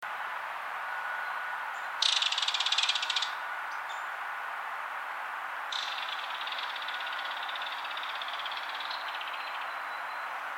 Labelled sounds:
Belted Kingfisher (Megaceryle alcyon)
- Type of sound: call
- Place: Johnson Lake Preserve, Northeast Portland, Multnomah County, Oregon, United States
- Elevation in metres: 10
- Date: 2018-12-25 13:08